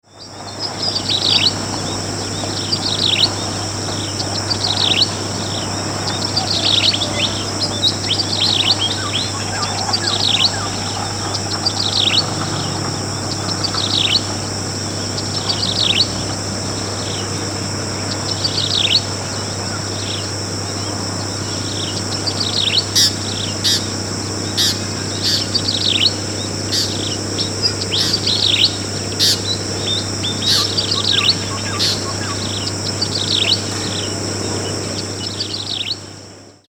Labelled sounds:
Yellow-bellied Prinia (Prinia flaviventris)
- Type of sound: song
- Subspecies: latrunculus
- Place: Palangkaraya, Central Kalimantan, Borneo, Indonesia
- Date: 2012-09-11 06:00
- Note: male territorially singing